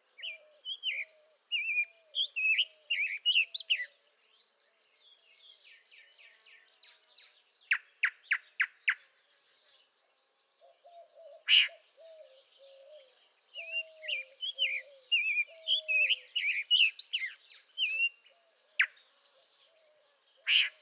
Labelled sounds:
Yellow-breasted Chat (Icteria virens)
- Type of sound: song